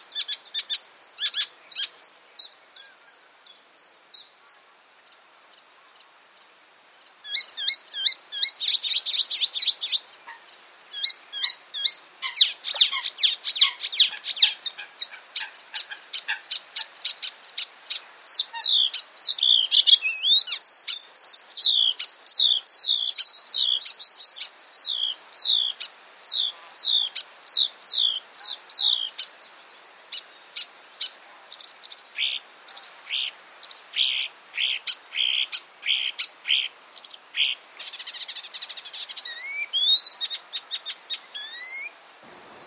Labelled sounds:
Icterine Warbler (Hippolais icterina)
- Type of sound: song